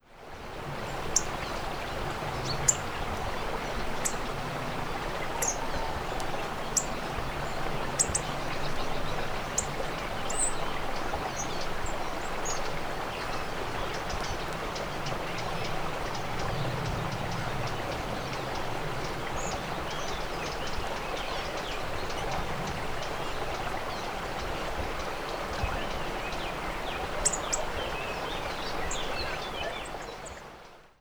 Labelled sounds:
Hawfinch (Coccothraustes coccothraustes)
- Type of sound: call
- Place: Vega de Granada (near Güéjar Sierra), Granada, Andalusia, Spain
- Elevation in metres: 1000
- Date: 2024-01-16 11:15